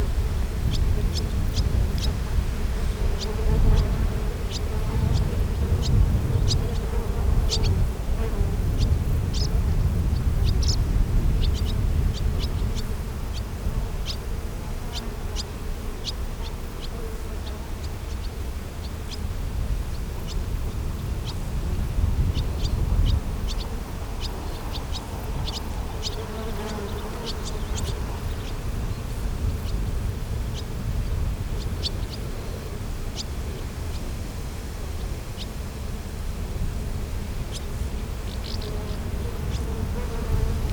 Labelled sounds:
Barn Swallow (Hirundo rustica)
- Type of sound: flight call
- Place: Busturia S. Kristobal, Urdaibai, Spain
- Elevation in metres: 0
- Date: 2018-06-22 12:30
- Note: Several flyng low and feeding. Fostex FR-2LE, AKG C300B/CK98 microphone in a Rode Blimp